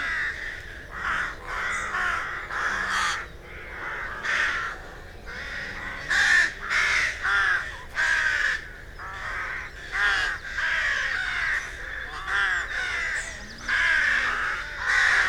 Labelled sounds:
Rook (Corvus frugilegus)